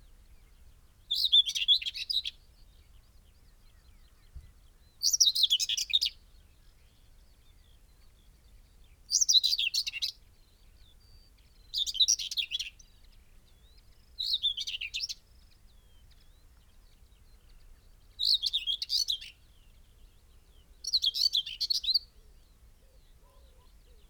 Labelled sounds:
Common Whitethroat (Curruca communis)
- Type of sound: song